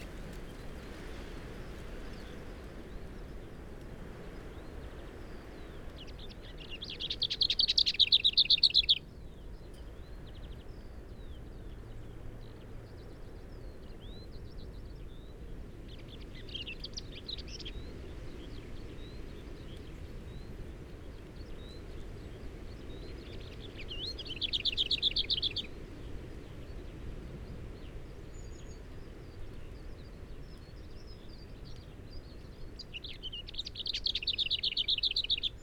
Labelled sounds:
Lesser Whitethroat (Curruca curruca)
- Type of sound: song